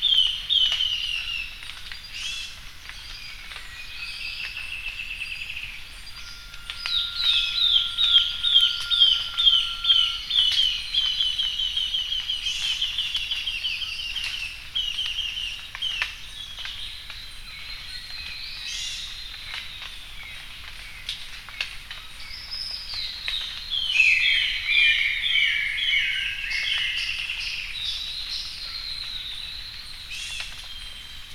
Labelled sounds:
Dusky-capped Woodcreeper (Lepidocolaptes fuscicapillus)
- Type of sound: song